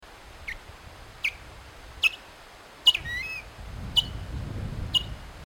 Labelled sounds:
Eastern Osprey (Pandion cristatus)
- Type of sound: call
- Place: Eleebana, Lake Macquarie City Council, New South Wales, Australia
- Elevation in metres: 20
- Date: 2016-06-30 15:00
- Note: A bird eating a fish on a dead branch and calling to its mate. The mate can be heard calling as well